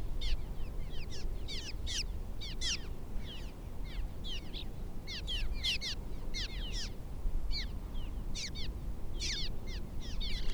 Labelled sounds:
American Cliff Swallow (Petrochelidon pyrrhonota)